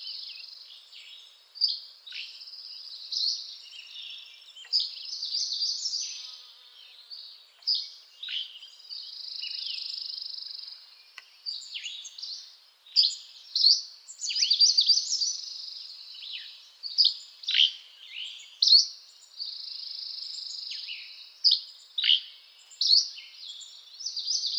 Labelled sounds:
American Dusky Flycatcher (Empidonax oberholseri)
- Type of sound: dawn song